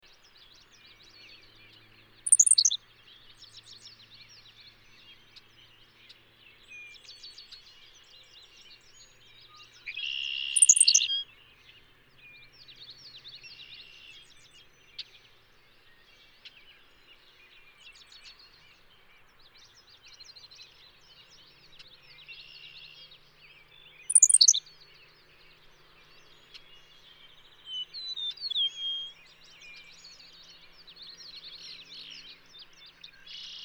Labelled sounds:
Henslow's Sparrow (Centronyx henslowii)
- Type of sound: song
- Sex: male
- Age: adult
- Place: Big Rock Forest Preserve, Kane County, Illinois, United States
- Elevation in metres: 200
- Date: 2020-06-24 06:09